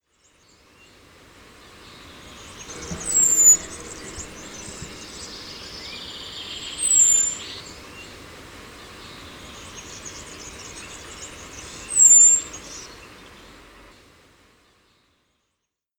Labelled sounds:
Common Blackbird (Turdus merula)
- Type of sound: call, tziii
- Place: Avesa, Verona, Veneto, Italy
- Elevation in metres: 100
- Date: 2012-04-09 06:30